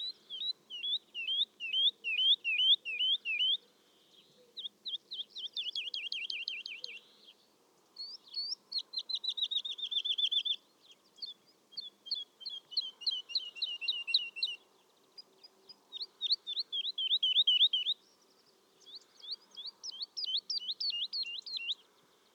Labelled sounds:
Woodlark (Lullula arborea)
- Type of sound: song